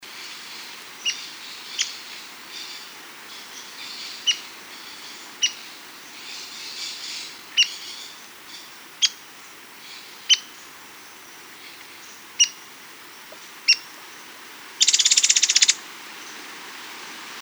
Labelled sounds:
Ferruginous Antbird (Drymophila ferruginea)
- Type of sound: call
- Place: Boa Nova, BA - wet forest, Brazil
- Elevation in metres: 700
- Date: 1999-05-11 06:20